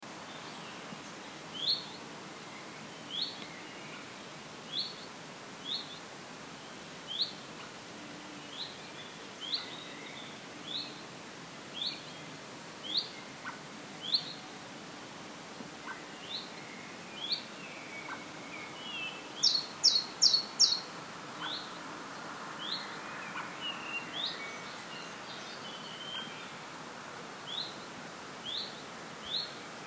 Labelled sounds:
Common Chiffchaff (Phylloscopus collybita)
- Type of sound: alarm call
- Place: Gemeinde Schlins (near Schlins), Feldkirch, Vorarlberg, Austria
- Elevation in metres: 550
- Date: 2020-04-12
- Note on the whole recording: a cat in the bushes